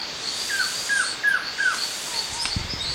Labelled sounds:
Masked Trogon (Trogon personatus)
- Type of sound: song
- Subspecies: personatus
- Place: Yacambu NP, Lara, Venezuela
- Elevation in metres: 1300
- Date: 1993-05-16
- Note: ID certainty 70%. (Archiv. tape 4 side B track 1 seq. A)